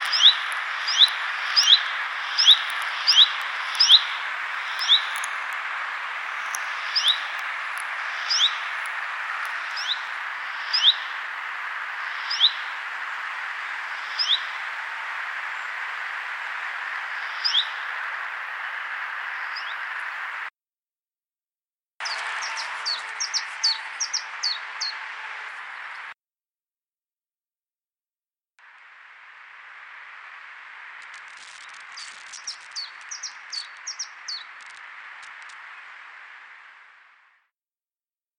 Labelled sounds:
Common Chiffchaff (Phylloscopus collybita)
- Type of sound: call, song, plastic song
- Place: Wiedlisbach, Wangen, Bern, Switzerland
- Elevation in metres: 420
- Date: 2015-04-11 14:47